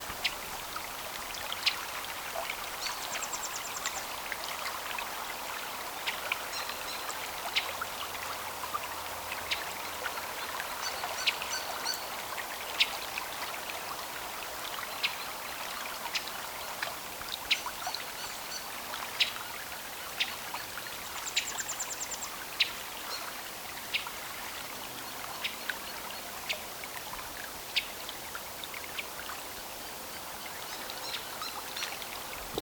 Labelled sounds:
Hepatic Tanager (Piranga hepatica)
- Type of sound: call
- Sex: female, male
- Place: Santa Gertrudis Lane, Santa Cruz County, Arizona, United States
- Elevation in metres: 1000
- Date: 2018-02-28 17:08
- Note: Pair together. Recording amplified. High pass filter 6db